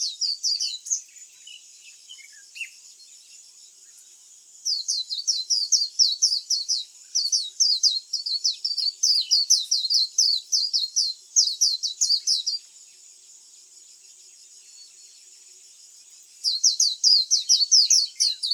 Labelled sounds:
Swinhoe's White-eye (Zosterops simplex)
- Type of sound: song